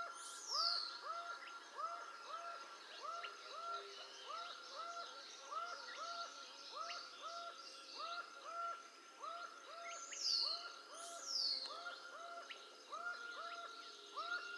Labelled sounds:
Laughing Falcon (Herpetotheres cachinnans)
- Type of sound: song